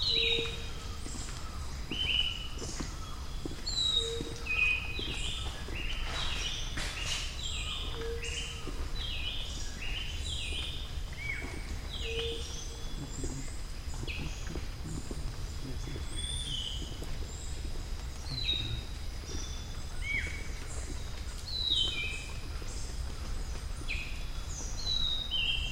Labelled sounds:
Lined Quail-Dove (Zentrygon linearis)
- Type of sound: song